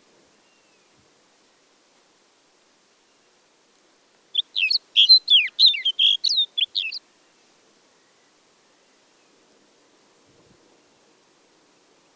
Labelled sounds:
Snow Bunting (Plectrophenax nivalis)
- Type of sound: song